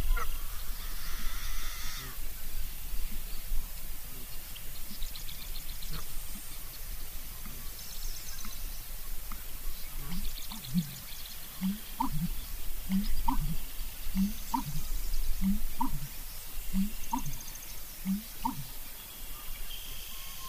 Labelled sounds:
American Bittern (Botaurus lentiginosus)
- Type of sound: song